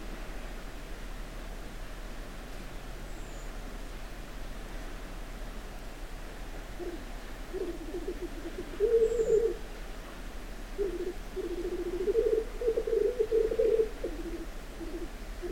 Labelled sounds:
Black Grouse (Lyrurus tetrix)